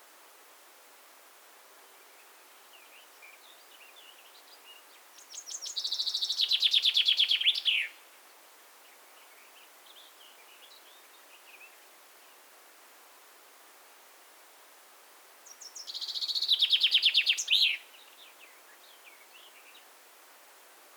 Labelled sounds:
Common Chaffinch (Fringilla coelebs)
- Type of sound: song